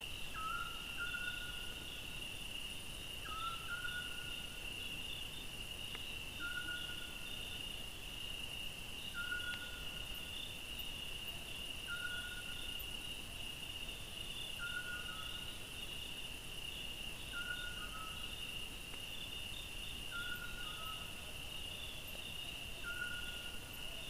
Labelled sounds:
Eurasian Scops Owl (Otus scops)
- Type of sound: song
- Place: Sierra de Segura (near Orcera), Jaén, Andalucía, Spain
- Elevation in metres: 1400
- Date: 2019-08-03 00:15
- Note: Bosque de pinos laricios en la Sierra de Segura